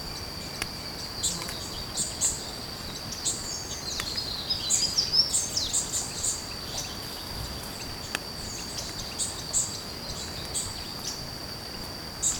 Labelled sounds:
Golden-crowned Warbler (Basileuterus culicivorus)